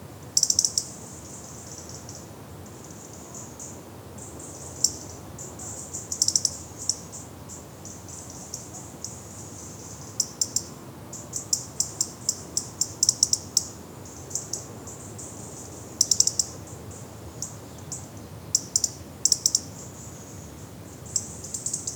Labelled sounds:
European Robin (Erithacus rubecula)
- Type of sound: call